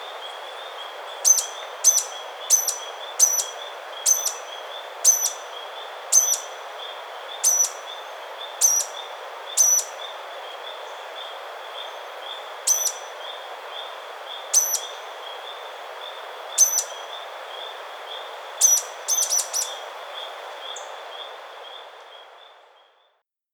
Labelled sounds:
Rufous-breasted Flycatcher (Leptopogon rufipectus)
- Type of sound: call
- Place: Santuario de Flora y Fauna Otún-Quimbaya, Pereira, Risaralda, Colombia
- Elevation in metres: 1700
- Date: 2018-11-11 08:00